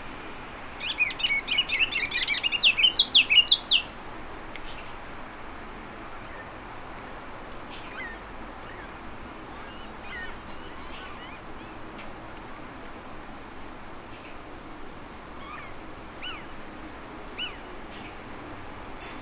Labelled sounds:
Ruby-crowned Kinglet (Corthylio calendula)
- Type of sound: song